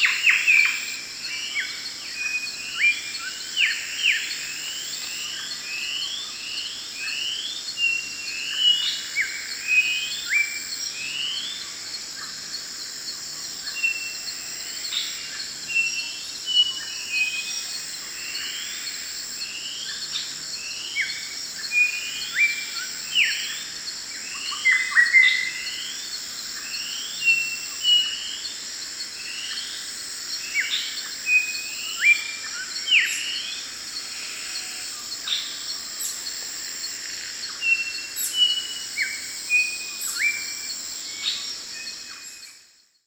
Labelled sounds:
Grey Whistler (Pachycephala simplex)
- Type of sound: song